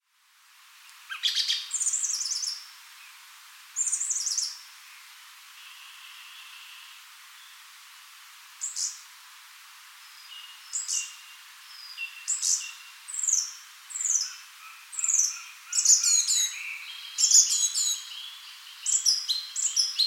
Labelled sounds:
Song Thrush (Turdus philomelos)
- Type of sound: song, subsong, song/subsong
- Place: Riesewohld, Dithmarschen, Schleswig-Holstein, Germany
- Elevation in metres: 19
- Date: 2007-05-27